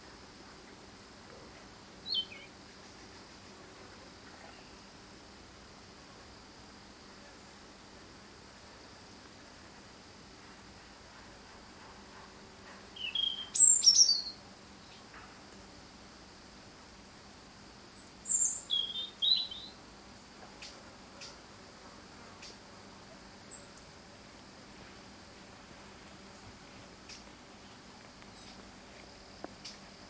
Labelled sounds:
European Robin (Erithacus rubecula)
- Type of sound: song